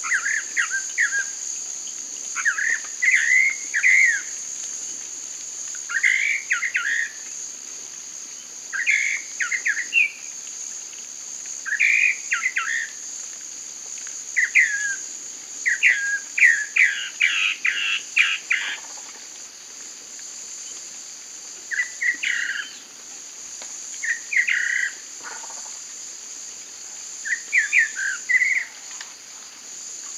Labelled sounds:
Tropical Mockingbird (Mimus gilvus)
- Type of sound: song